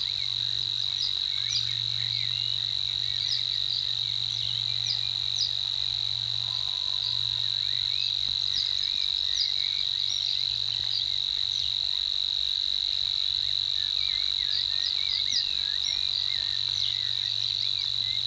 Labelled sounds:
Savi's Warbler (Locustella luscinioides)
- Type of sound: song